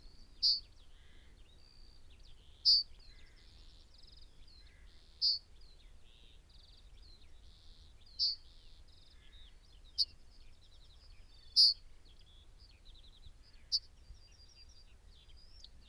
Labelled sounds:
Yellowhammer (Emberiza citrinella)
- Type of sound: call
- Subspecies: citrinella
- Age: adult
- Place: Ryedale District (near West Lutton), North Yorkshire, England, United Kingdom
- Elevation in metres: 90
- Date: 2021-06-06 07:42
- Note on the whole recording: Yellowhammer call ... dpa 4060s in parabolic to MixPre3 ... not edited ... background noise